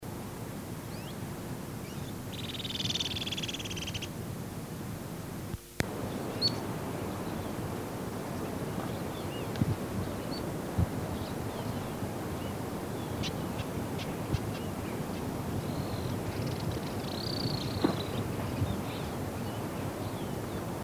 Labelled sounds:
Pied-crested Tit-Tyrant (Anairetes reguloides)
- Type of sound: call
- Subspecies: reguloides
- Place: Arequipa: above Chuquibamba, Peru
- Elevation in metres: 3600
- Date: 1987-05-08
- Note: Ref. tape 5A 247-248, 5B 19